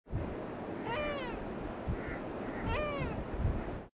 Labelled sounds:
Yellow-legged Gull (Larus michahellis)
- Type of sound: call
- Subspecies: atlantis
- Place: Montaña Clara, Lanzarote, Las Palmas, Canary Islands, Spain
- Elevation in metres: 200
- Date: 2020-03-02 05:00